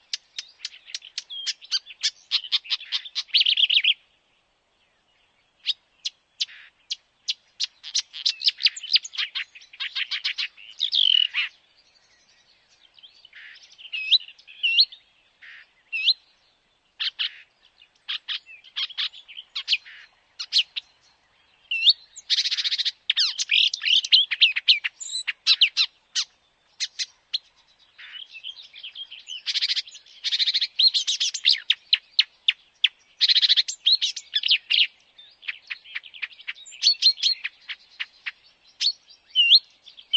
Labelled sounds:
Marsh Warbler (Acrocephalus palustris)